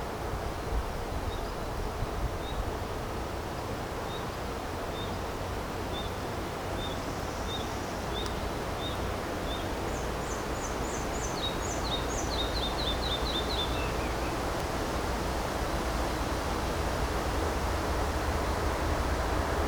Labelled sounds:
Red-breasted Flycatcher (Ficedula parva)
- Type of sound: song